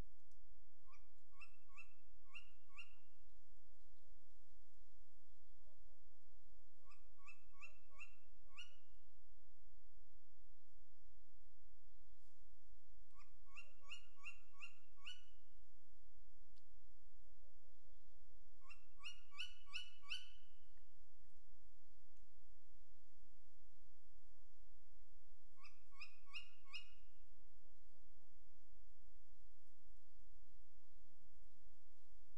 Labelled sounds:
Tawny Owl (Strix aluco)
- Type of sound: call